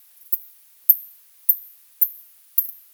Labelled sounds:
Leisler's Noctule (Nyctalus leisleri)
- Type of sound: social call
- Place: Gemeinde Schlins (near Schlins), Feldkirch, Vorarlberg, Austria
- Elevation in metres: 500
- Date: 2008-08-29 23:00